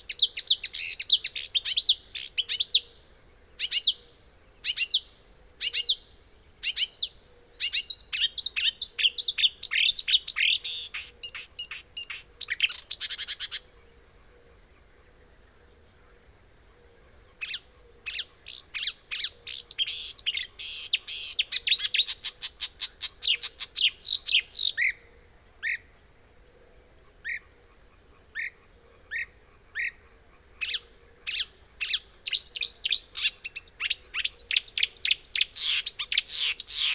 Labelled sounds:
Marsh Warbler (Acrocephalus palustris)
- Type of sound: song